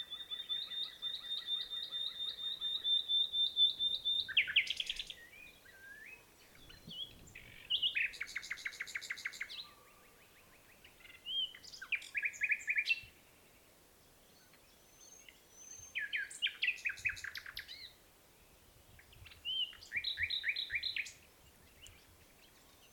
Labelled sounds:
Common Nightingale (Luscinia megarhynchos)
- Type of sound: song